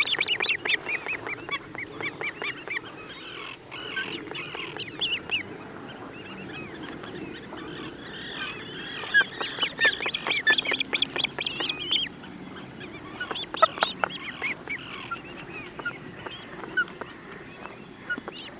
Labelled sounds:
Western Osprey (Pandion haliaetus)
- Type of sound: call